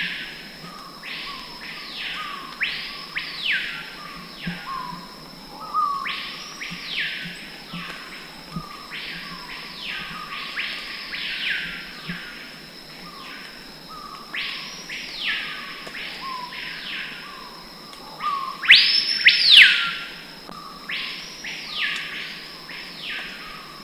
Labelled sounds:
Screaming Piha (Lipaugus vociferans)
- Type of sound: song